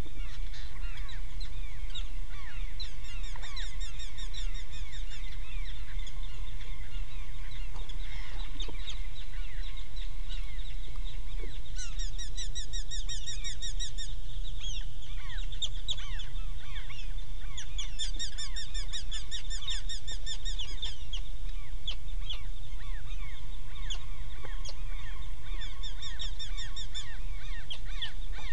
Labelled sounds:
Common Kestrel (Falco tinnunculus)